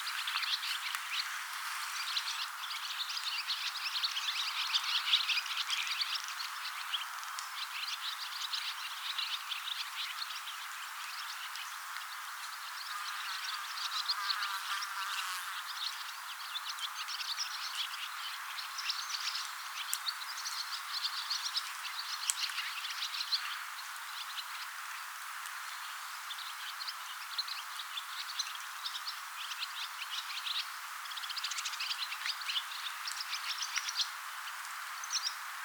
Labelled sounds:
Barn Swallow (Hirundo rustica)
- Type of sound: song
- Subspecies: tytleri
- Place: Rechka Mishiha village at Baikal Ringing Station, Tankhoy, Irkutsk, Russian Federation
- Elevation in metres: 461
- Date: 2018-05-27 16:28